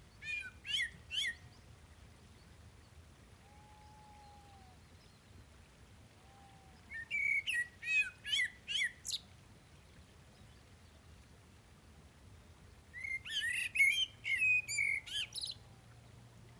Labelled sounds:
Common Blackbird (Turdus merula)
- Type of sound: song